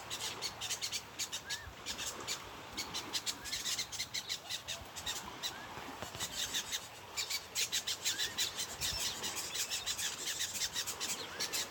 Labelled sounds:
Brown Honeyeater (Lichmera indistincta)
- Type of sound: song